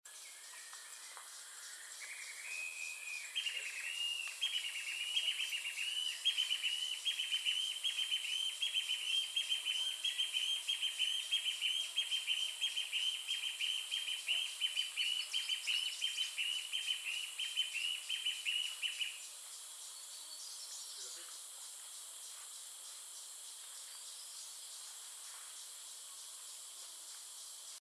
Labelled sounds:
White-breasted Mesite (Mesitornis variegatus)
- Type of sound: duet, song
- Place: Ampijoroa Station, Ankarafonsika NP, Mahajanga Prov., Madagascar
- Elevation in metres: 90
- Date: 2007-11-15 09:00
- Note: Duet after playback